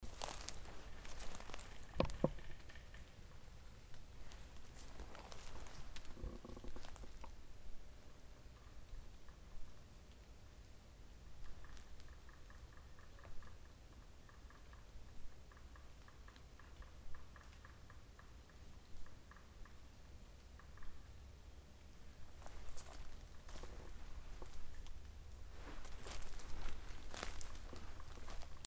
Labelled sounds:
Mottled Piculet (Picumnus nebulosus)
- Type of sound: druming
- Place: Prefectura de Garabí, Corrientes, Argentina
- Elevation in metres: 40
- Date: 2011-07-22 10:00